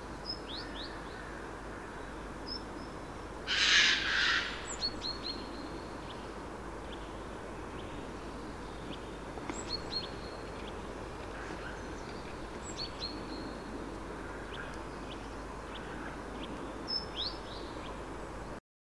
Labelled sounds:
Eurasian Jay (Garrulus glandarius)
- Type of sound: call